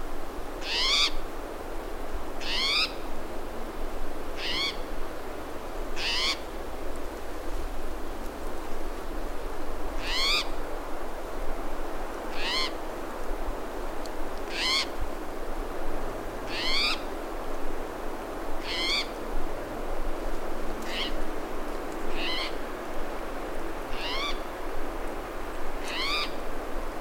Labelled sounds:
Spotted Towhee (Pipilo maculatus)
- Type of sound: call